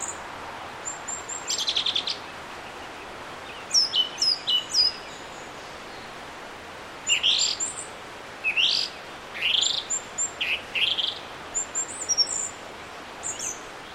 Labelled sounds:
Song Thrush (Turdus philomelos)
- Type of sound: song